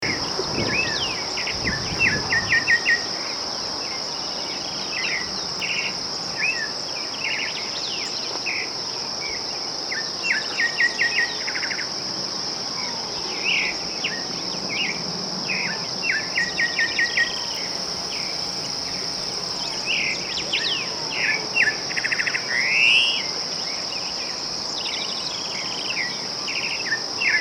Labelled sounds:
Blue-grey Saltator (Saltator coerulescens)
- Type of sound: song
- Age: adult
- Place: Barra do Quaraí, Rio Grande do Sul, Brazil
- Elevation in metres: 50
- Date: 2019-11-25 07:00